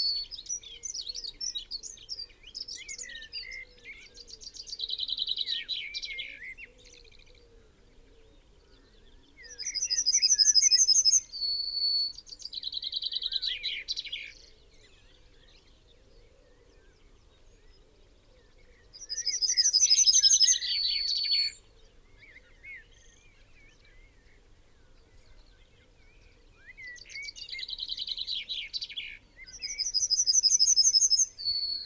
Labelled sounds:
Yellowhammer (Emberiza citrinella)